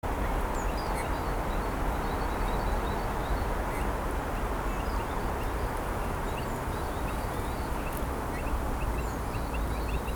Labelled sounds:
Eurasian Bullfinch (Pyrrhula pyrrhula)
- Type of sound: call, flight call, song
- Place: Cheboksary, gorod Cheboksary, Chuvashia, Russian Federation
- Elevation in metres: 150
- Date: 2014-03-04 14:30